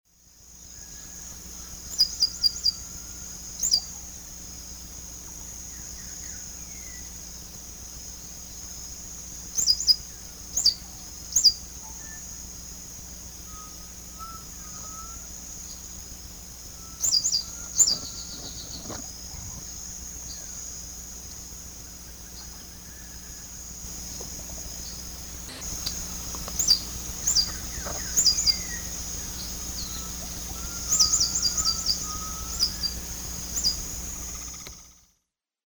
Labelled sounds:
Olive-spotted Hummingbird (Talaphorus chlorocercus)
- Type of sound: call
- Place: Orellana: river island at Añangu, Ecuador
- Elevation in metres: 220